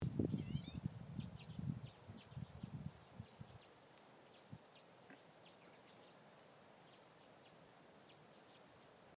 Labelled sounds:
Common Redpoll (Acanthis flammea)
- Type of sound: call, flight call
- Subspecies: rostrata
- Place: Biggings, Shetland Islands, Scotland, United Kingdom
- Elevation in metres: 20
- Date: 2022-09-28 11:30
- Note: Calls from two migrants in plantation